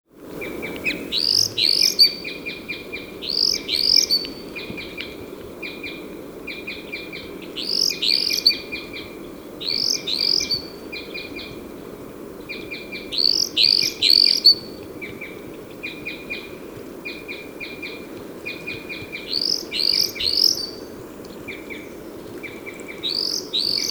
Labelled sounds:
Parrot Crossbill (Loxia pytyopsittacus)
- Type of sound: song, subsong
- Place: Stange, Hedmark, Norway
- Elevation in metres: 150
- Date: 2020-02-25 12:53